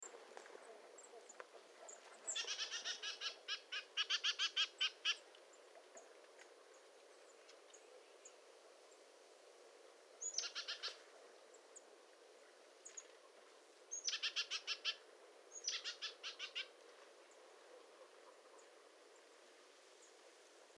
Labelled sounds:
Black-crested Titmouse (Baeolophus atricristatus)
- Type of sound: alarm call, call
- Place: South Llano River State Park, Junction, Kimble, Texas, United States
- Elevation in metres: 550
- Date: 2015-11-08 08:00
- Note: Typical scolding call given while hiking down trail